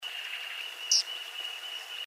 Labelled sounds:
Tumbes Hummingbird (Thaumasius baeri)
- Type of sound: flight call
- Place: Quebrada Frejolillo, Lambayeque, Peru
- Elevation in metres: 600
- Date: 2010-01-10 06:50